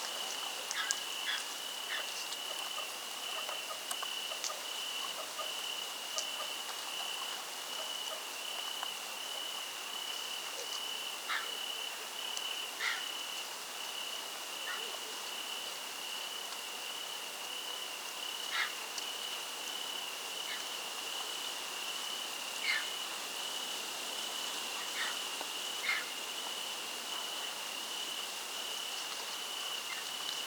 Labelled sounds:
Griffon Vulture (Gyps fulvus)
- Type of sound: call